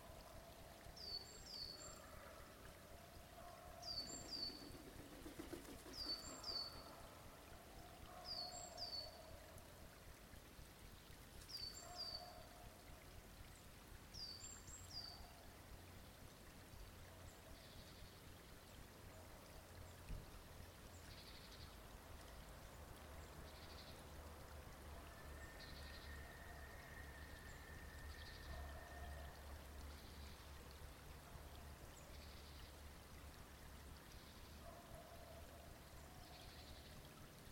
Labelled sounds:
Black Woodpecker (Dryocopus martius)